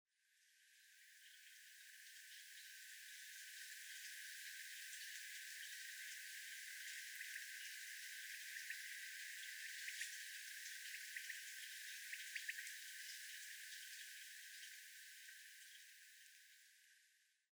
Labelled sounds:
Common Quail (Coturnix coturnix)
- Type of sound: nocturnal flight call
- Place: Eemnes, Eemnes, Utrecht, Netherlands
- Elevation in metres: 0
- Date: 2023-07-15 00:10
- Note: Nocmig recording Small village near pastureland and lakes. traffic noise highpass filtered, recording amplified